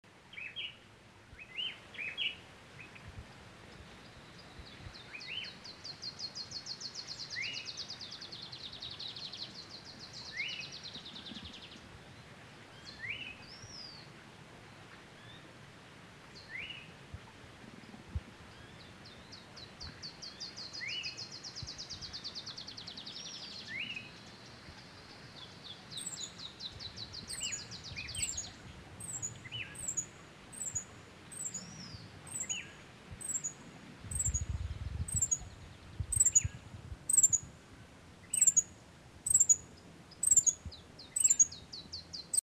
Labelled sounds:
Grey-breasted Wood Wren (Henicorhina leucophrys)
- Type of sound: call
- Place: Departamento de Boyaca, municipio de Soata en la vereda Molinos, Colombia
- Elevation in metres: 2650
- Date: 2006-11-06 07:17